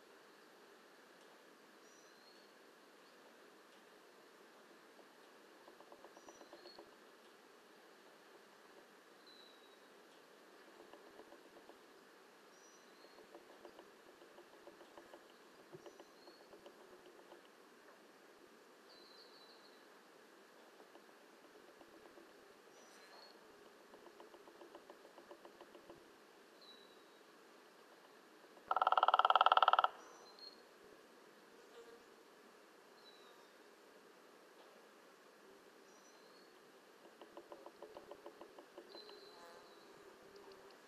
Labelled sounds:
Nuttall's Woodpecker (Dryobates nuttallii)